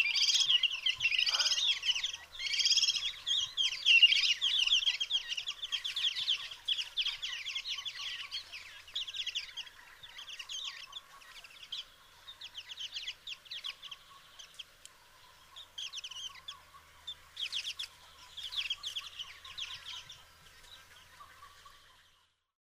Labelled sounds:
Malagasy White-eye (Zosterops maderaspatanus)
- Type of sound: call
- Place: Ranomafana National Park, Fianarantsoa, Madagascar
- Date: 2012-10-22 09:00